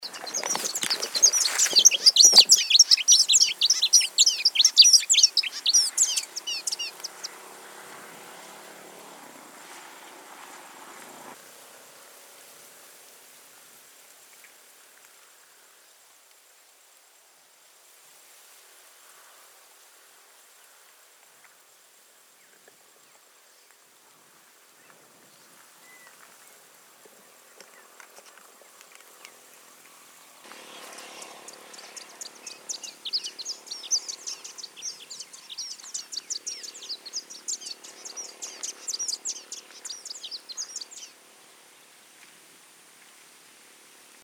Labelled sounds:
Long-tailed Reed Finch (Donacospiza albifrons)
- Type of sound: song
- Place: Wet pasture north of Trinidad, Beni dept., Bolivia
- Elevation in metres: 150
- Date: 2014-09-04 11:30
- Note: Response to playback from duetting pair (same as in XC196975) in marsh with 'papyrus' sedge and a slightly taller shrub. Some pasing vehicles edited out at 11 sec